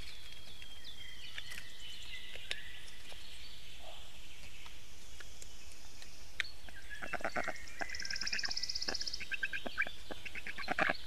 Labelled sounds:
Black Stork (Ciconia nigra)